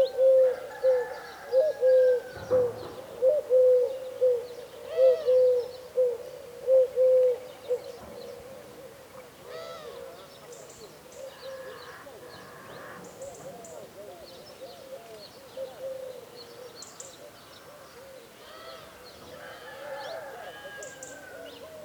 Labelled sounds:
Eurasian Collared Dove (Streptopelia decaocto)
- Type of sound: song